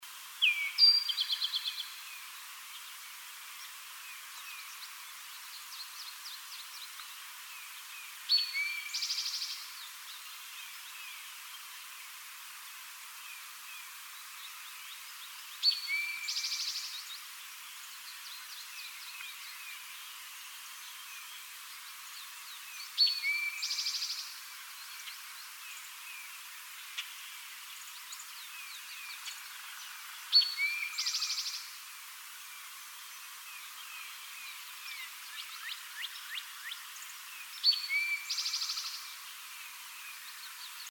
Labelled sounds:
Eastern Towhee (Pipilo erythrophthalmus)
- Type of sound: song
- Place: Bald Mountain Park, South RA, Oakland County, MI, United States
- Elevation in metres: 280
- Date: 2016-04-17 07:30